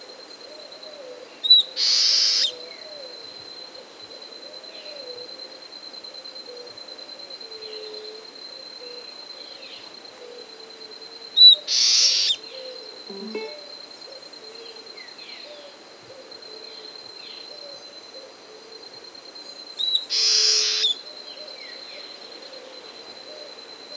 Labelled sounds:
Ochre-rumped Antbird (Drymophila ochropyga)
- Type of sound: song
- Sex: male
- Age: adult
- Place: Garça, Gália, São Paulo, Brazil
- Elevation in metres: 650
- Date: 2023-12-31 06:30